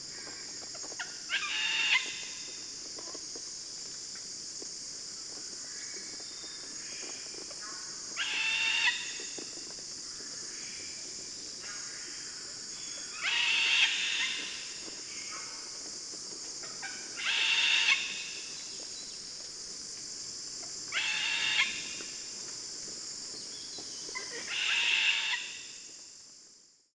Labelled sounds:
Sulphur-crested Cockatoo (Cacatua galerita)
- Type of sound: alarm call